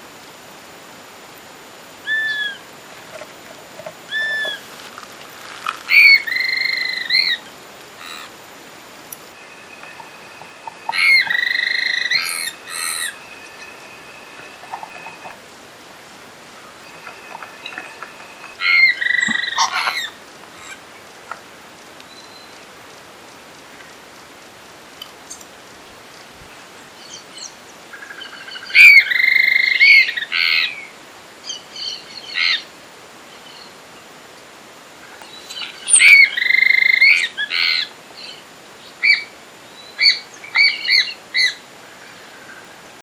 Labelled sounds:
Swainson's Flycatcher (Myiarchus swainsoni)